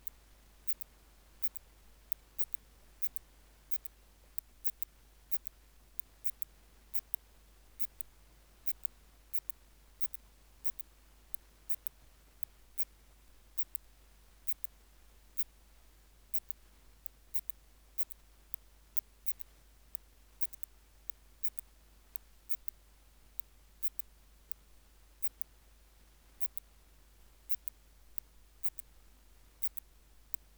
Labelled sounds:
Sickle-bearing Bush-cricket (Phaneroptera falcata)